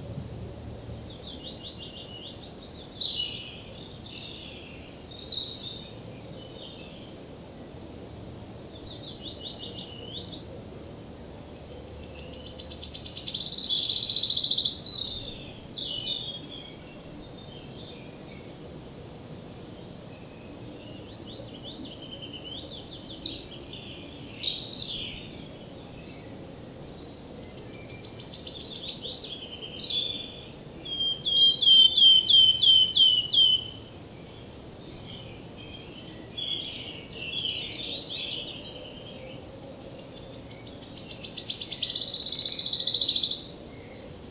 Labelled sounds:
Wood Warbler (Phylloscopus sibilatrix)